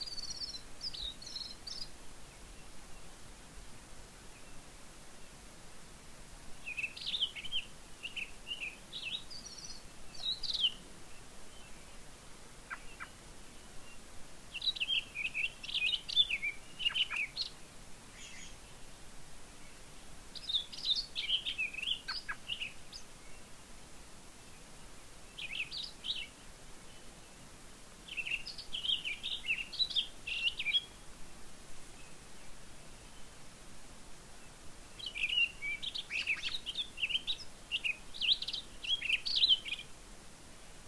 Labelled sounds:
Townsend's Solitaire (Myadestes townsendi)
- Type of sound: song